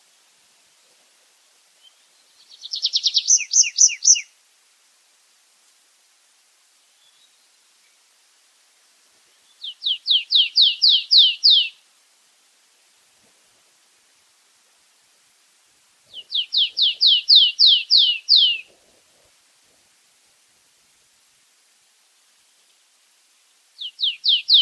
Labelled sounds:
Tree Pipit (Anthus trivialis)
- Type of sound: song